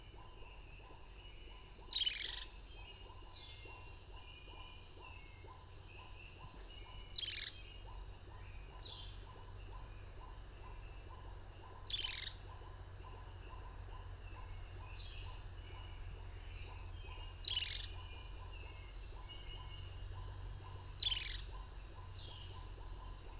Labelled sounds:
Streak-headed Woodcreeper (Lepidocolaptes souleyetii)
- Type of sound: call
- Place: Asociación Ambiental Finca Cántaros, Costa Rica
- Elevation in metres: 1200
- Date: 2022-04-29 08:30